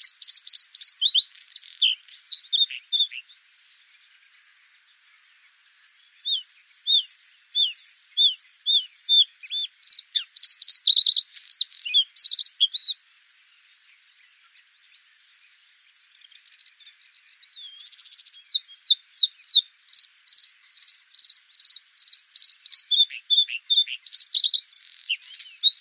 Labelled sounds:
Bluethroat (Luscinia svecica)
- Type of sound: song